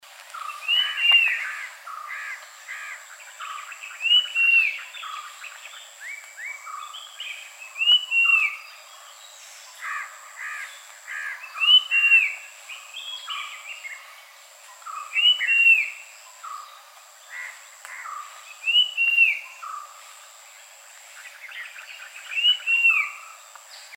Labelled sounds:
Puff-throated Babbler (Pellorneum ruficeps)
- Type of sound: song
- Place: Bardez (near Aradi Socorro), North Goa, Goa, India
- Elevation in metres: 20
- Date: 2017-12-16 08:00
- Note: Changed from Iora song, see forum discussion